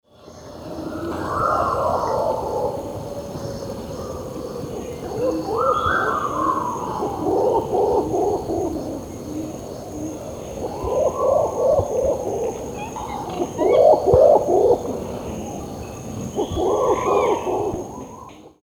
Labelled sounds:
Green Imperial Pigeon (Ducula aenea)
- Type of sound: call
- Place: Dumoga Bone National Park, Sulawesi, Indonesia
- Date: 1999-09-23